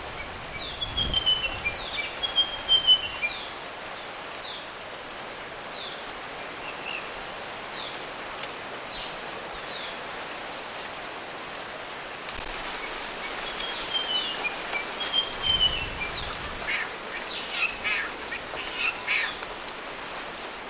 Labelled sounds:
Northern Fantail (Rhipidura rufiventris)
- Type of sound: song
- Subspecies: hoedti
- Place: Leti Moa Lakor, Maluku Barat Daya, Maluku, Indonesia
- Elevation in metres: 90
- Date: 2014-10-14 15:00